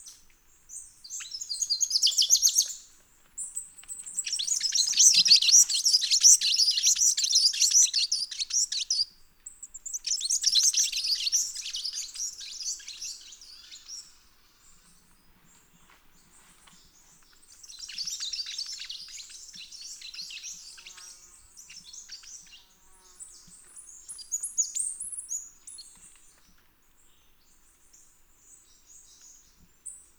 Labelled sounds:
Yellow-thighed Finch (Pselliophorus tibialis)